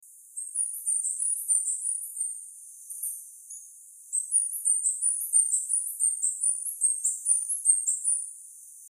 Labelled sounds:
Orange-billed Sparrow (Arremon aurantiirostris)
- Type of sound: song
- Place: Cerro Chucanti, Darien Province, Panama
- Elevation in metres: 700
- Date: 2005-06-16